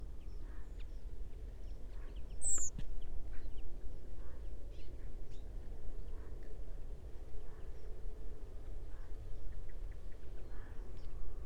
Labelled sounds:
Redwing (Turdus iliacus)
- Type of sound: call
- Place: Ryedale District (near West Lutton), North Yorkshire, England, United Kingdom
- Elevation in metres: 90
- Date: 2016-12-18 08:38
- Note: Redwing call ... not filtered ... parabolic ... background noise